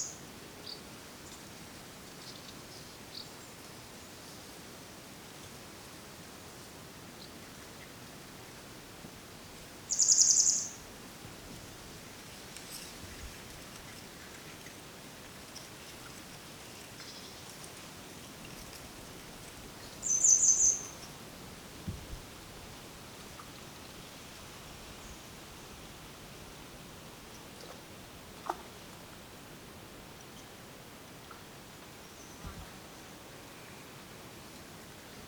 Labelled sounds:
Grey Wagtail (Motacilla cinerea)
- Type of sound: call